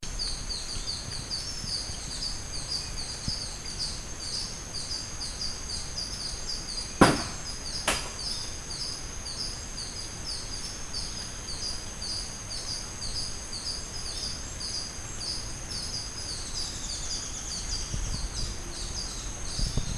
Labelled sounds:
Long-billed Hermit (Phaethornis longirostris)
- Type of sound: song
- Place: Torti, San Francisco Nature Reserve, Panama
- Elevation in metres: 320
- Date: 2017-02-09 17:24